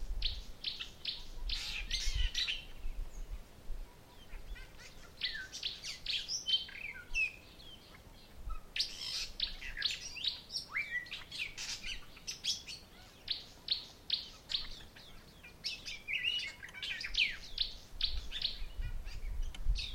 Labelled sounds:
Black-bellied Starling (Notopholia corusca)
- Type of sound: call